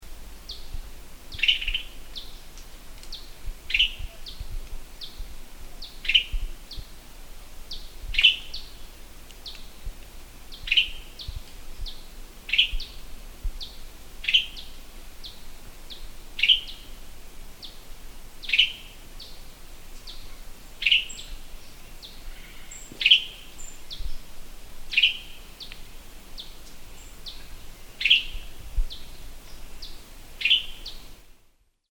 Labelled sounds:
Flame-colored Tanager (Piranga bidentata)
- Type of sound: call
- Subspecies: citrea
- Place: Upper Savegre River Valley, San Jose, Costa Rica
- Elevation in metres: 2700
- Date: 2013-06-23 17:35